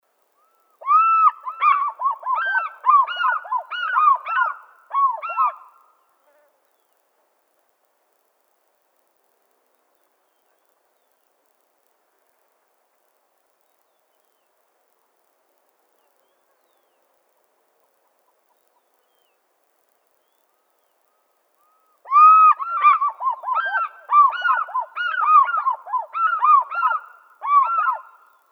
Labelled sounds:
African Fish Eagle (Haliaeetus vocifer)
- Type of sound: duet
- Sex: female, male
- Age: adult
- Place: Goinha, Gorongosa, Sofala Province, Mozambique
- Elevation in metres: 20
- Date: 1964-12-14 09:30